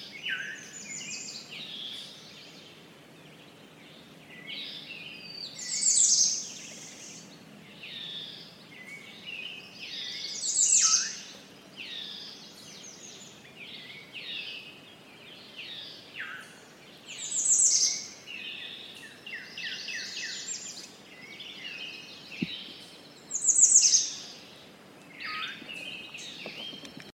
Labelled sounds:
American Redstart (Setophaga ruticilla)